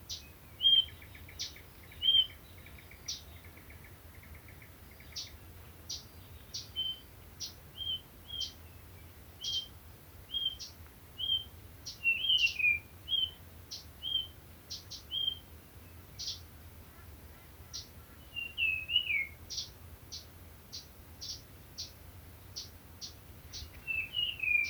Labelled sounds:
Iringa Akalat (Sheppardia lowei)
- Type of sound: duet